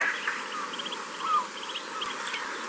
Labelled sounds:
Snow Bunting (Plectrophenax nivalis)
- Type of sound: flight call
- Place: Zwevegem, West-Vlaanderen, Vlaams Gewest, Belgium
- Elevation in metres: 60
- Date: 2015-04-09 10:00